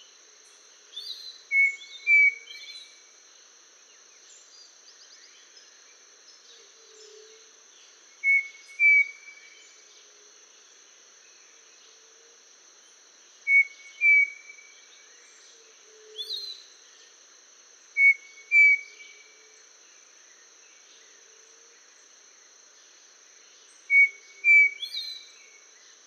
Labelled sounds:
Striped Cuckoo (Tapera naevia)
- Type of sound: song